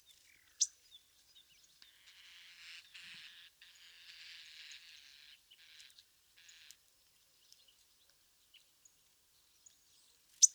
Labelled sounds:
Virginia's Warbler (Leiothlypis virginiae)
- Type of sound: call
- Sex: male
- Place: San Pablo Etla, San Pablo Etla, Oaxaca, Mexico
- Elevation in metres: 1700
- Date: 2021-03-09 08:00